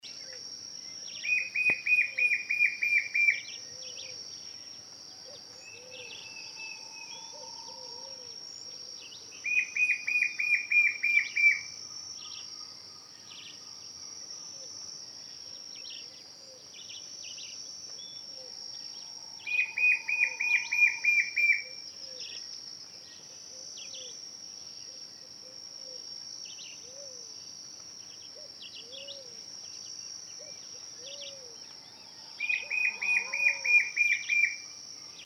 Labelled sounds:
White-shouldered Fire-eye (Pyriglena leucoptera)
- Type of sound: song
- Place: Rio Preto, Itanhaém, São Paulo, Brazil
- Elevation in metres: 20
- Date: 2016-12-21 08:00